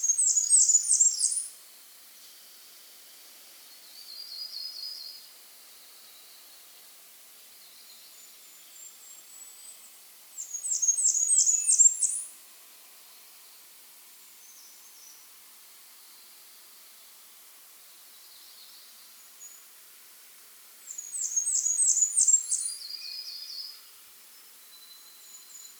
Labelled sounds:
Blackburnian Warbler (Setophaga fusca)
- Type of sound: song